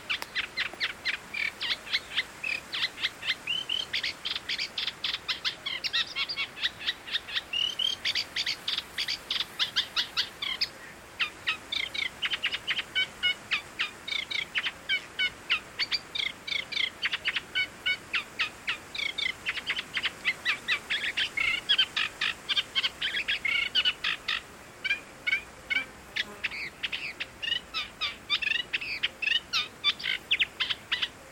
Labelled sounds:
Eurasian Reed Warbler (Acrocephalus scirpaceus)
- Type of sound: song